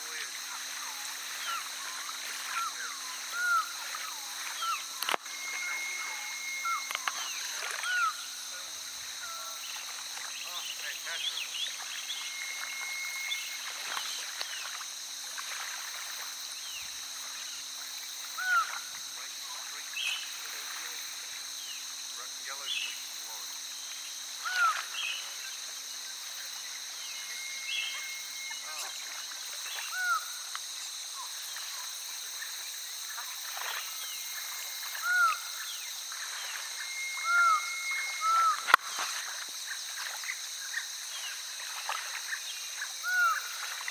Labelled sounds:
Twelve-wired Bird-of-paradise (Seleucidis melanoleucus)
- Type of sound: call
- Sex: male
- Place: North Fly, Western Province, Papua New Guinea
- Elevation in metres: 30
- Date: 2019-09-07 06:30
- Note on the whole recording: Calls from single individual on west side of North Fly River. Probably same individual as XC502250. Calls are high whistling notes, heard at 0:05, 0:12, 0:27, 0:36, 0:47, and 0:57